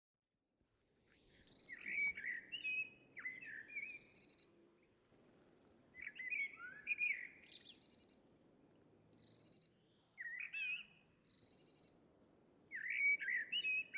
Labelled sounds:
Common Blackbird (Turdus merula)
- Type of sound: song
- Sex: male
- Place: Helgøya, Ringsaker, Hedmark, Norway
- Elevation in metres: 280
- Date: 2019-03-27 17:30